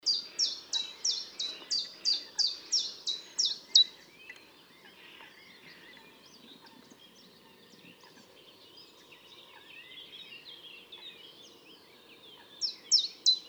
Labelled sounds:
Common Chiffchaff (Phylloscopus collybita)
- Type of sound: song
- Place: Fontaine-Française, Côte-d'Or, Bourgogne, France
- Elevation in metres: 220
- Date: 2014-04-06 09:30